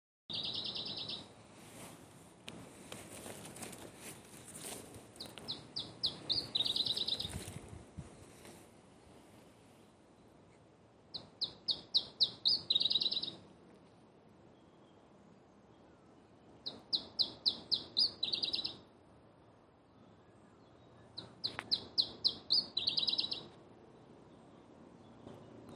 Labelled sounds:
Iberian Chiffchaff (Phylloscopus ibericus)
- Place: Valdoviño, La Coruña, Galicia, Spain
- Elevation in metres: 10
- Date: 2021-04-17 19:49